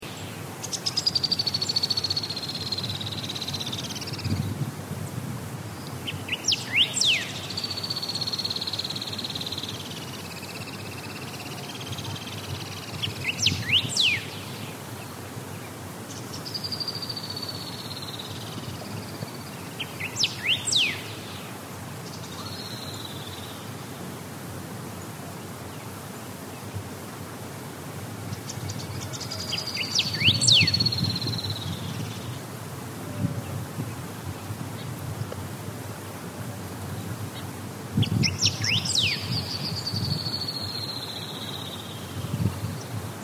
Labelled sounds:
Rusty-vented Canastero (Asthenes dorbignyi)
- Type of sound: song
- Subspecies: dorbignyi
- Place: Tariquia; first camp, Tarija, Bolivia
- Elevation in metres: 2150
- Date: 1992-09-24 7:00